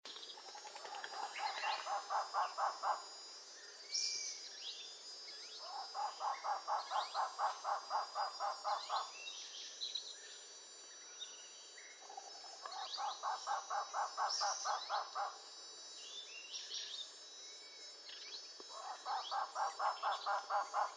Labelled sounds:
Elegant Trogon (Trogon elegans)
- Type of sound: song
- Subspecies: canescens
- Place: Arroyo La Aduana, Álamos, Sonora, Mexico
- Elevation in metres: 500
- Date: 2018-07-23 09:30
- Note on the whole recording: on opposite side of the arroyo from the birds recorded at 9:25, so presumed different, but . . . .; interval shortened at 1:58